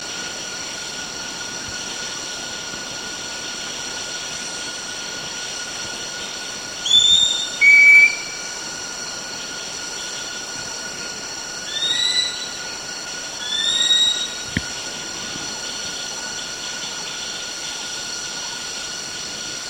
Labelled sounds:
Indochinese Green Magpie (Cissa hypoleuca)
- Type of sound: call
- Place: Vu Qang, Ha Tinh Province, Vietnam
- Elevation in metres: 40
- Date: 1994-06-04
- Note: Previously published on AVoCet as AV4971. Certainty: 100%. ID determined by: not specifically indicated; recordist normally sees birds recorded and indicates if any question. GPS: Threatened Birds of Asia. Habitat: primary forest